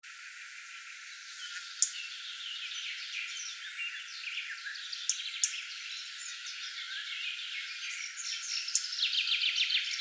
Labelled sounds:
European Robin (Erithacus rubecula)
- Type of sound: alarm call
- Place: Cheboksary, gorod Cheboksary, Республика Чувашская - Чувашия, Russian Federation
- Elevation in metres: 190
- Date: 2014-06-08 10:00